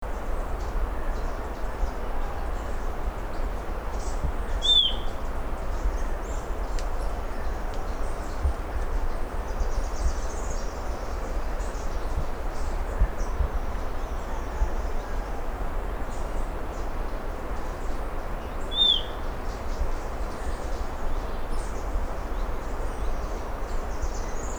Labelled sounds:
Ochre-breasted Antpitta (Grallaricula flavirostris)
- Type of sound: song
- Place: Distrito Metropolitano de Quito, Pichincha, Parroquia Nanegalito, Nueva Granada, Hacienda Los Yumbos, Ecuador
- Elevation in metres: 1600
- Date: 2020-08-19 08:20